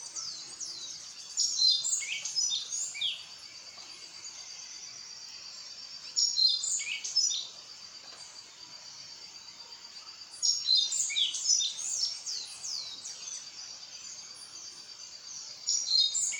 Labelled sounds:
Orange-billed Nightingale-Thrush (Catharus aurantiirostris)
- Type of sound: song